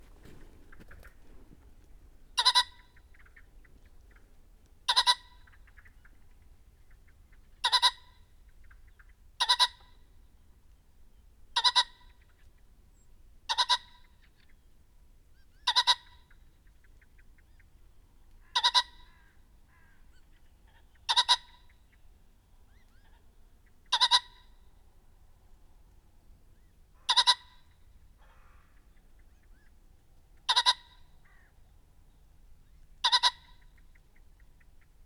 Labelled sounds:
Common Pheasant (Phasianus colchicus)
- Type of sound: call
- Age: adult
- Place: Ryedale District, (near West Lutton), North Yorkshire, England, United Kingdom
- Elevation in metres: 100
- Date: 2020-11-07 08:12